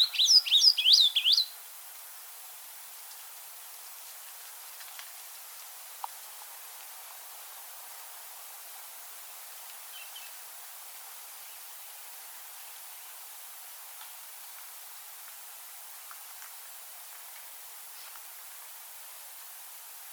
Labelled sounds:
Red-breasted Chat (Granatellus venustus)